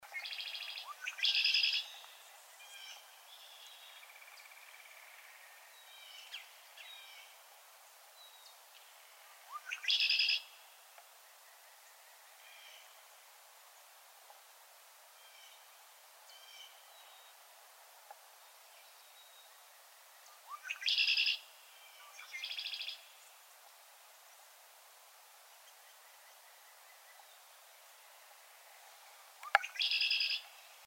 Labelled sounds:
Red-winged Blackbird (Agelaius phoeniceus)
- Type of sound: song
- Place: Bald Mountain Park, South RA, Oakland County, MI, United States
- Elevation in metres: 280
- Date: 2016-03-11 10:00